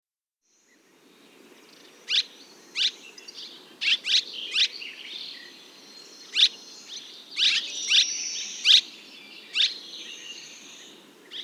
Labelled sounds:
Red-rumped Swallow (Cecropis daurica)
- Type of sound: call
- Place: Akçakent, Nizip, Gaziantep, Turkey
- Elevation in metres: 500
- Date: 2000-05-07